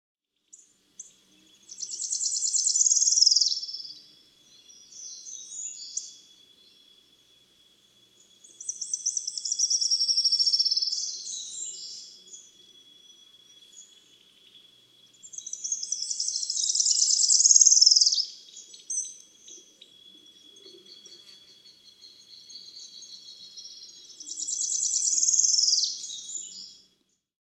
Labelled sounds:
Tropical Parula (Setophaga pitiayumi)
- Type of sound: song
- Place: Calilegua NP, Jujuy, Argentina
- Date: 2013-10-20 11:00